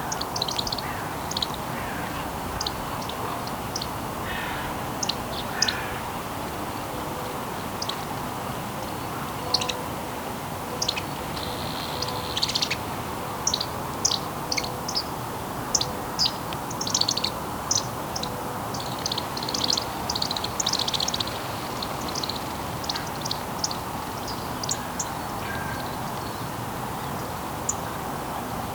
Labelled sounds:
Yellowhammer (Emberiza citrinella)
- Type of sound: call